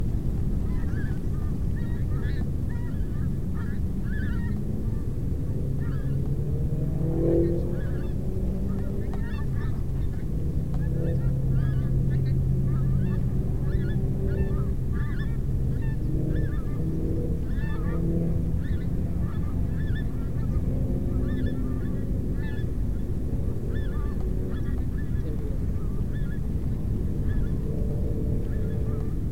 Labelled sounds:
Pink-footed Goose (Anser brachyrhynchus)
- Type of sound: flight call
- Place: Hunmanby Gap, North Yorkshire, England, United Kingdom
- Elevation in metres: 50
- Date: 2021-10-23 10:00